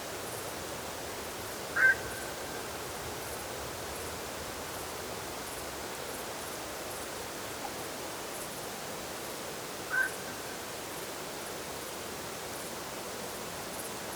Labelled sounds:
Black-crowned Night Heron (Nycticorax nycticorax)
- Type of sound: nocturnal flight call
- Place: Chassey, Côte-d'Or, Bourgogne-Franche-Comté, France
- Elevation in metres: 320
- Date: 2022-09-16 00:04